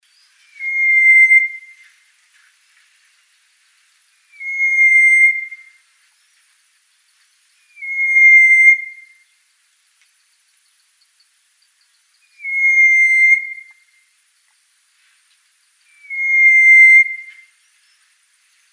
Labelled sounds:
Hook-billed Vanga (Vanga curvirostris)
- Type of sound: song
- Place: Berenty Private Reserve, spiny forest, Madagascar
- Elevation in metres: 120
- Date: 2012-11-06